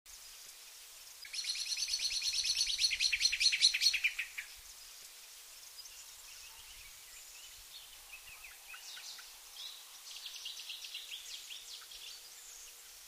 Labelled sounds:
Common Blackbird (Turdus merula)
- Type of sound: flight call
- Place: vado del río quema, aznalcázar, sevilla, andalucía, Spain
- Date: 2016-02-24